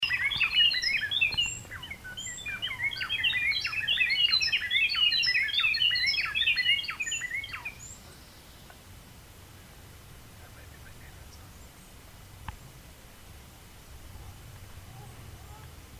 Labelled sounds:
Rufous Wren (Cinnycerthia unirufa)
- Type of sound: song
- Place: Parque Nacional Natural Chingaza, Cundinamarca, Colombia
- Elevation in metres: 3200
- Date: 2011-12-30 08:00